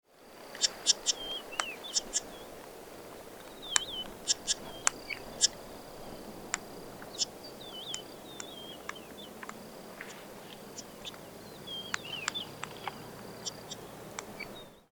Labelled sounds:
Desert Cisticola (Cisticola aridulus)
- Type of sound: song
- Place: Luapula River bridge, Northern Province, Zambia
- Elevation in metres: 1200
- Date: 2021-12-17